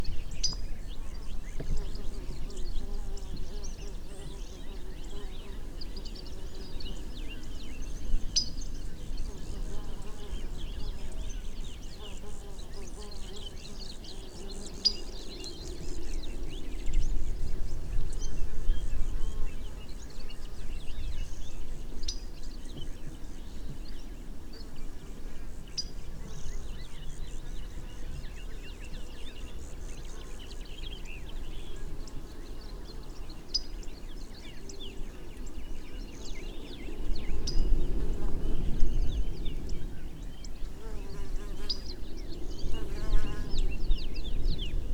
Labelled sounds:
Blue Grosbeak (Passerina caerulea)
- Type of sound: call
- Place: General Bravo, Nuevo León, Mexico
- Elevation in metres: 260
- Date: 2017-07-20 08:30